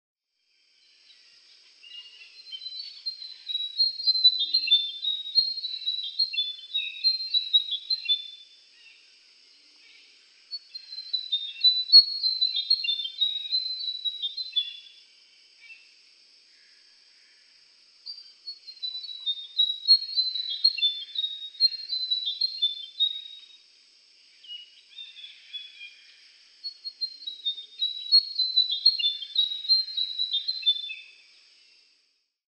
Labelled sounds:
Andaman Bulbul (Brachypodius fuscoflavescens)
- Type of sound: song
- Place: Road to Chidya Tapu, South Andaman County, Andaman and Nicobar Islands, India
- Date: 2017-04-21 17:45